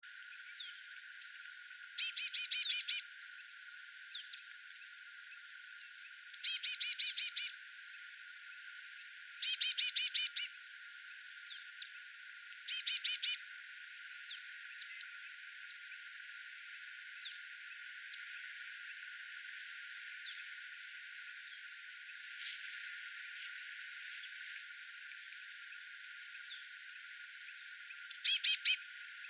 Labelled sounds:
Marsh Tit (Poecile palustris)
- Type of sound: call
- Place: Cheboksary, gorod Cheboksary, Республика Чувашская - Чувашия, Russian Federation
- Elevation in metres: 190
- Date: 2014-03-25 16:00
- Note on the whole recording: Евтух Г.Ю., Редькин Я.А. 2018. Европейские расы черноголовой гаички фауны России и сопредельных регионов // 1-й Всероссийский орнитол. конгресс: Тез. докл. Тверь: 103